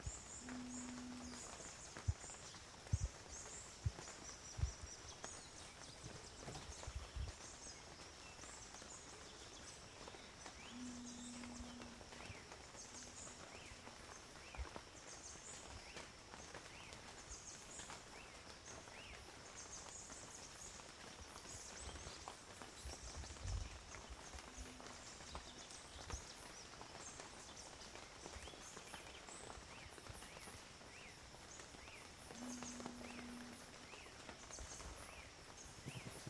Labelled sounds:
Long-wattled Umbrellabird (Cephalopterus penduliger)